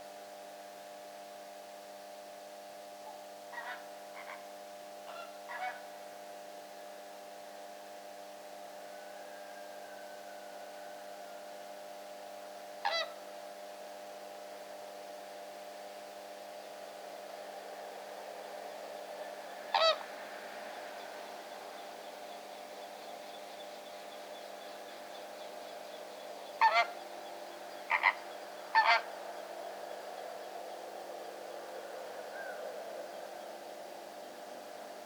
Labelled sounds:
Greater Flamingo (Phoenicopterus roseus)